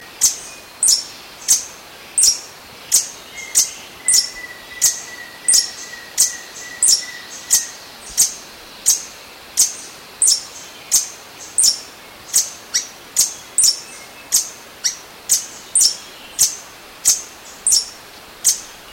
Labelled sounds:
Violet Sabrewing (Campylopterus hemileucurus)
- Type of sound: song
- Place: Estación Biológica UCA. Jinotega, Nicaragua
- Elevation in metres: 1200
- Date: 2016-03-17 09:00